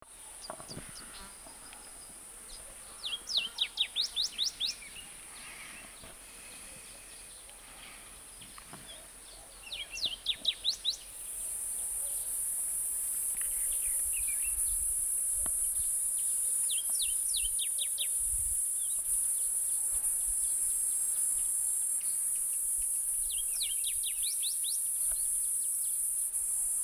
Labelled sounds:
Golden-breasted Bunting (Emberiza flaviventris)
- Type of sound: call
- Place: Deelfontein, Vredefort, Free State, South Africa
- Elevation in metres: 1400
- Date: 2019-11-21 16:00